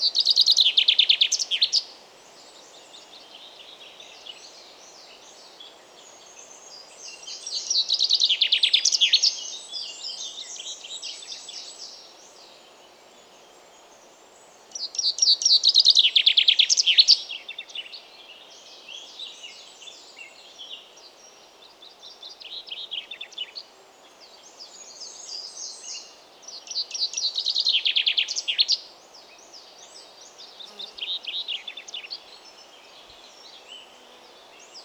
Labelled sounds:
Common Chaffinch (Fringilla coelebs)
- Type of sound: song